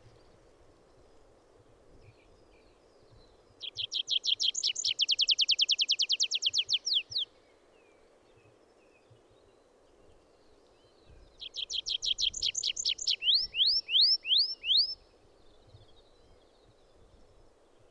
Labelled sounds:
Tree Pipit (Anthus trivialis)
- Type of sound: song